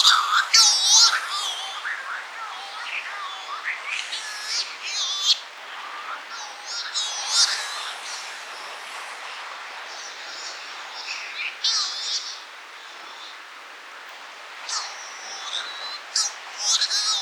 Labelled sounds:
Scopoli's Shearwater (Calonectris diomedea)